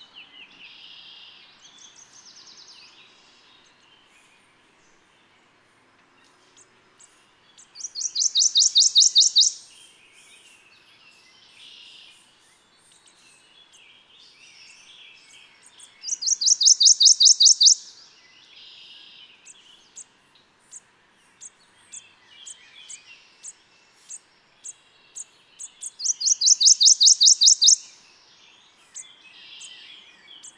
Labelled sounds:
Prothonotary Warbler (Protonotaria citrea)